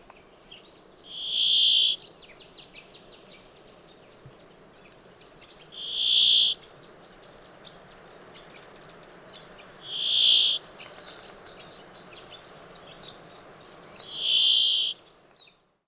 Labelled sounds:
Brambling (Fringilla montifringilla)
- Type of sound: song